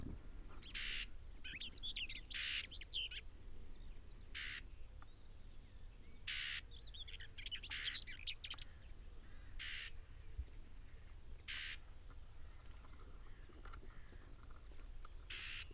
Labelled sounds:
Common Whitethroat (Curruca communis)
- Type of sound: call
- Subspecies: communis
- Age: adult
- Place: Ryedale District (near Helperthorpe), North Yorkshire, England, United Kingdom
- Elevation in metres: 80
- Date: 2020-07-10 08:49